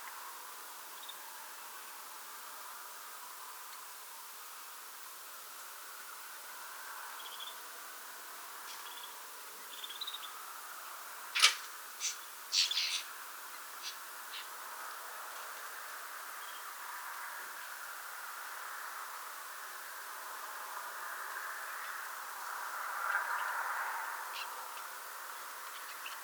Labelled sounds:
Snow Bunting (Plectrophenax nivalis)